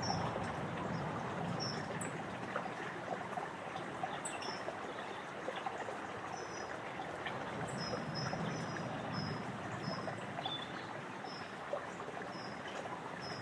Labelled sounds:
Dunnock (Prunella modularis)
- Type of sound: call